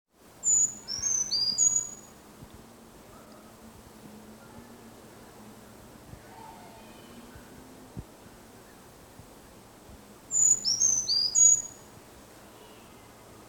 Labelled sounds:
Brown Creeper (Certhia americana)
- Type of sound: song
- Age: adult
- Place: Campbell Valley Regional Park, British Columbia, Canada
- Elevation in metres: 60
- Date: 1991-03-29 10:00
- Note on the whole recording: Stereo with two Sennheiser mics using analog cassette tape